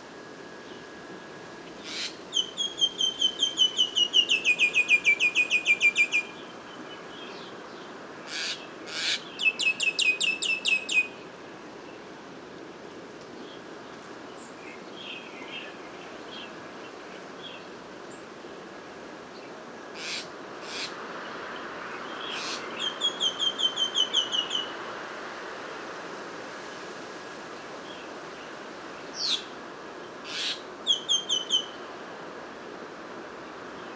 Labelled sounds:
Common Myna (Acridotheres tristis)
- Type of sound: song